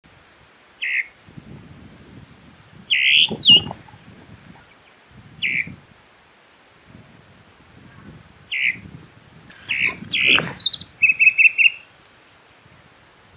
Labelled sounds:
Chalk-browed Mockingbird (Mimus saturninus)
- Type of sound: song
- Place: Santa Rita do Novo Destino, Goiás, Chácara Jayrson, Brazil
- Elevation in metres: 500
- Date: 2018-02-05 18:13